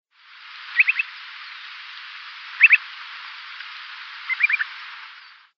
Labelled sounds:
Upland Sandpiper (Bartramia longicauda)
- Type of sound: call
- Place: Gualeguaychu, Entre Rios, Argentina
- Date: 2003-12-06